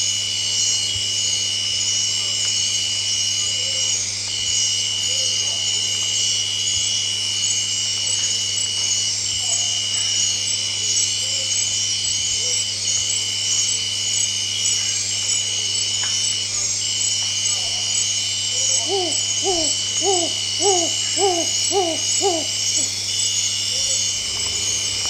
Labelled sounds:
Mottled Owl (Strix virgata)
- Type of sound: call